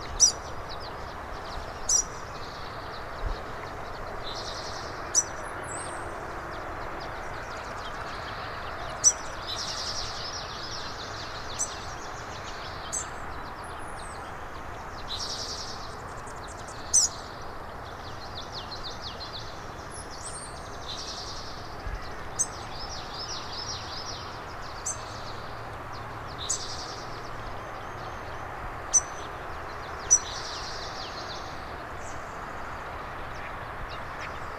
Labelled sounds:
Brown-headed Cowbird (Molothrus ater)
- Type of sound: call